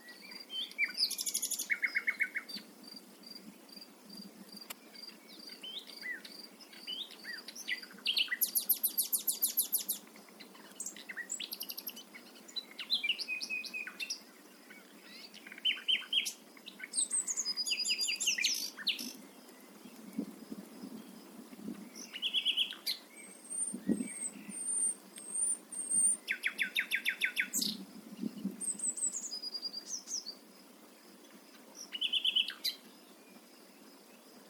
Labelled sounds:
Common Nightingale (Luscinia megarhynchos)
- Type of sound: Song
- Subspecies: megarhynchos
- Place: Fontenebro, Collado Villalba, Madrid, Spain
- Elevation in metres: 980
- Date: 2009-04-23 20:00